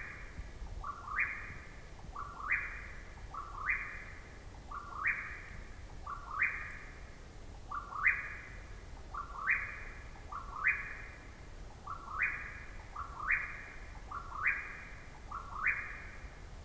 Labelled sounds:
Mexican Whip-poor-will (Antrostomus arizonae)
- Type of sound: song